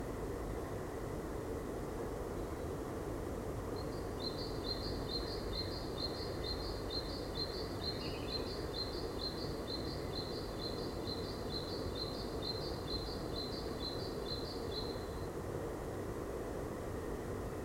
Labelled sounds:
Water Rail (Rallus aquaticus)
- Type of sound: call, nocturnal flight call
- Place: Brovej (Veddelev Bygade) (near Roskilde), Roskilde Municipality, Region Zealand, Denmark
- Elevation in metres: 20
- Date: 2020-04-09 05:00
- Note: Noctural night call of water rail, behind Grey tit morning song. Equipment: DIY stereo dish, following Ralph Martin's design